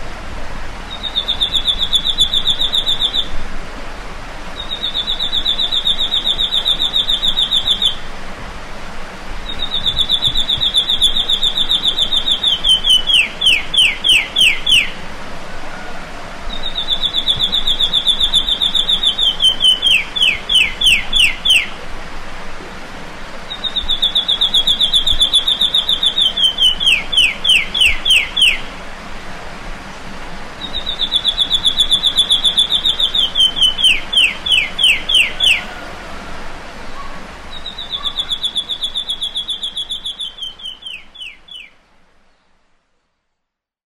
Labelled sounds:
Riverbank Warbler (Myiothlypis rivularis)
- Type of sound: song